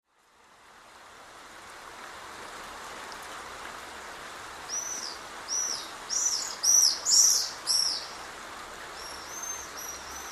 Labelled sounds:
Pallid Swift (Apus pallidus)
- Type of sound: flight call
- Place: Colina do Sagrado Coração de Jesus, São Vicente (near Braga), Braga, Braga, Portugal
- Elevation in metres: 240
- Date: 2020-05-11 19:11